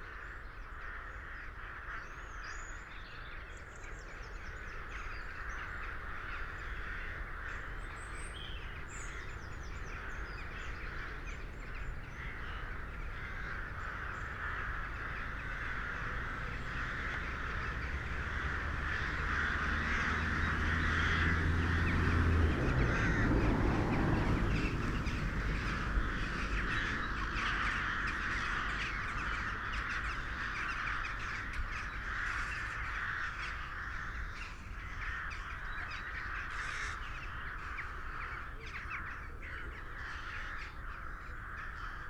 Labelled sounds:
Rook (Corvus frugilegus)